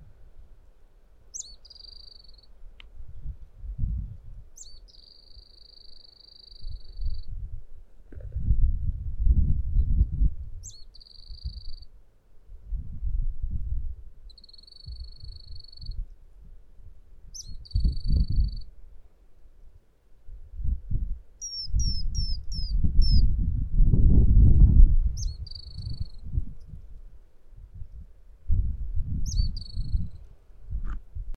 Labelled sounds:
Straneck's Tyrannulet (Serpophaga griseicapilla)